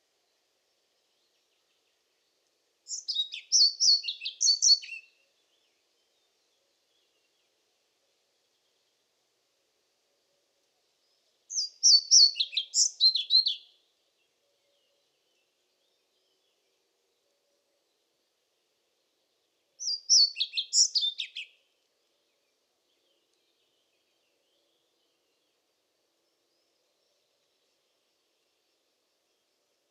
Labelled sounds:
European Pied Flycatcher (Ficedula hypoleuca)
- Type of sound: song